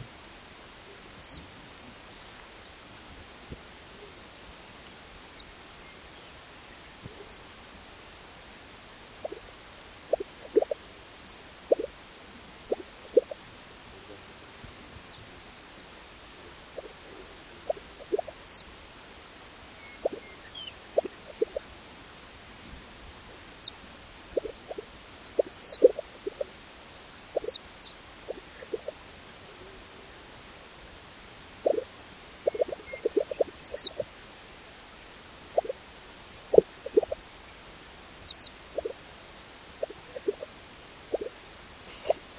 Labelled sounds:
Gunnison Grouse (Centrocercus minimus)
- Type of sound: song